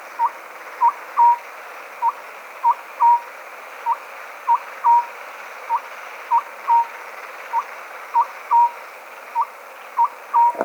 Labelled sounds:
Oriental Scops Owl (Otus sunia)
- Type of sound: song
- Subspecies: stictonotus
- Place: 大宁水库及其东部永定河废弃河道, Beijing, China
- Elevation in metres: 60
- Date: 2023-05-13 22:37